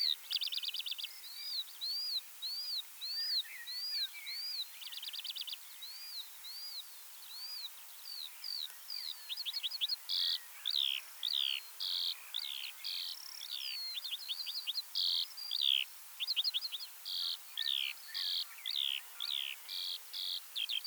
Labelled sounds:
Eurasian Skylark (Alauda arvensis)
- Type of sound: song